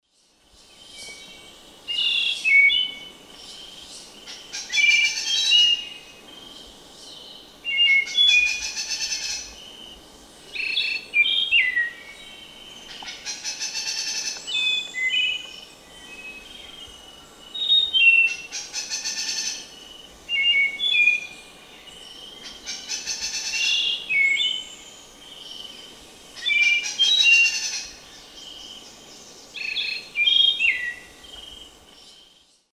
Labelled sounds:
Speckled Nightingale-Thrush (Catharus maculatus)
- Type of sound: song
- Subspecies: maculatus
- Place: Napo: Volcán Sumaco, Ecuador
- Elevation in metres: 1550